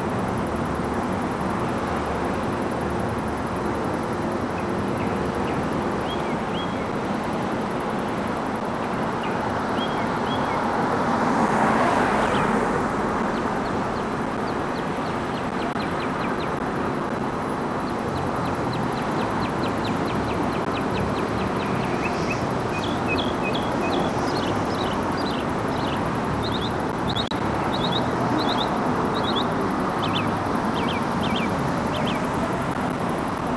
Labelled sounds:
Northern Mockingbird (Mimus polyglottos)
- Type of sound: song